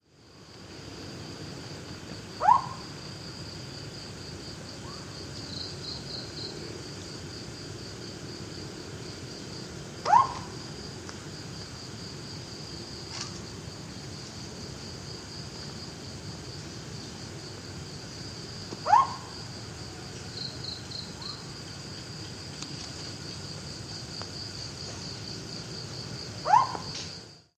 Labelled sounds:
Sunda Scops Owl (Otus lempiji)
- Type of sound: call
- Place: Bogor Barat, Kota Bogor, Jawa Barat, Indonesia
- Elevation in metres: 240
- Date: 2015-08-04 20:00
- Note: slightly noise reduction & amplified. Habitat: Scondary Forest. Bird perching on medium trees. Other birds calling from faraway